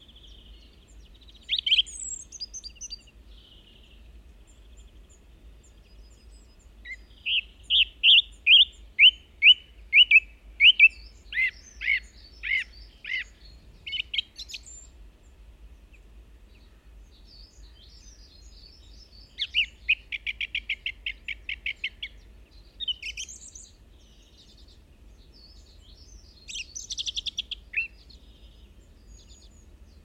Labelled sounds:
Song Thrush (Turdus philomelos)
- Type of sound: song